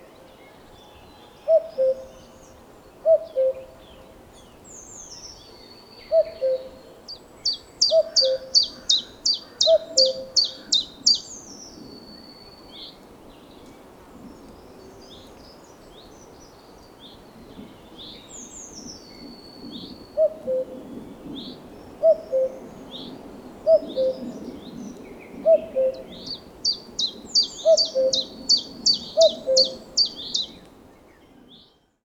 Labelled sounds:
Common Cuckoo (Cuculus canorus)
- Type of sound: song